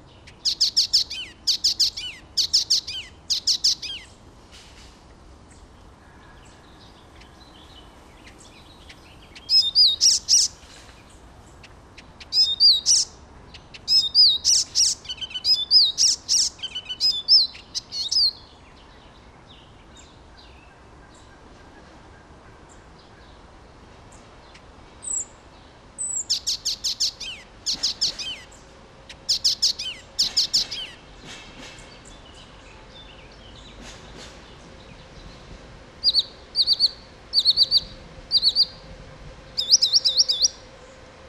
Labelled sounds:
Icterine Warbler (Hippolais icterina)
- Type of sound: song